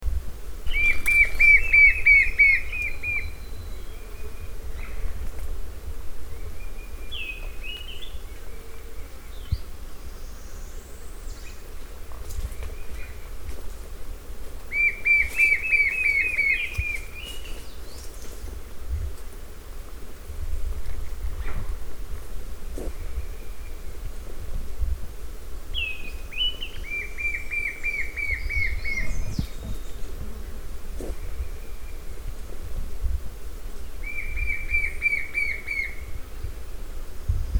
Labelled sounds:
White-shouldered Fire-eye (Pyriglena leucoptera)
- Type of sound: song
- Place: Forestal Belga (Cruce Caballero), San Pedro, Misiones, Argentina
- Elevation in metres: 420
- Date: 2019-10-11 10:00